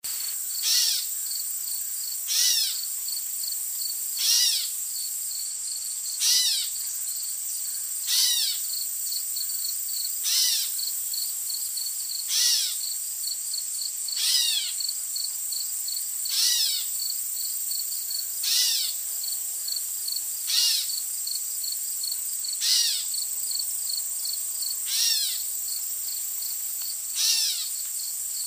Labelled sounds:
Grey Catbird (Dumetella carolinensis)
- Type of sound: alarm call, call
- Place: Tama (near Burlington), Des Moines, Iowa, United States
- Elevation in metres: 220
- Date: 2016-08-24 17:30
- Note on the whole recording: Seemingly alarmed by our proximity, hopping around in nearby shrubs at edge of forest about 20ft away. Amplified and high pass filter with Audacity